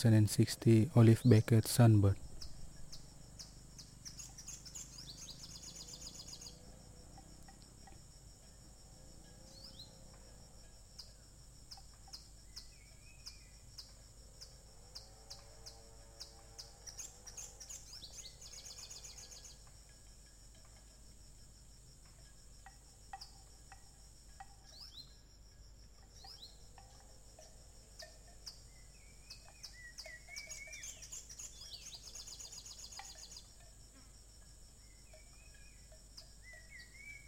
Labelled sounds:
Olive-backed Sunbird (Cinnyris jugularis)
- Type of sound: call